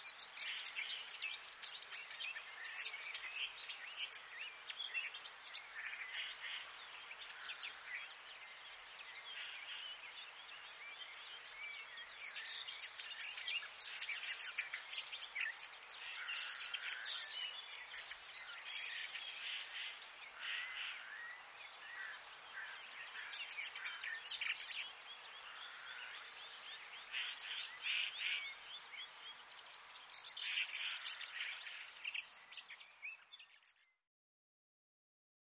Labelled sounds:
Common Whitethroat (Curruca communis)
- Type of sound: song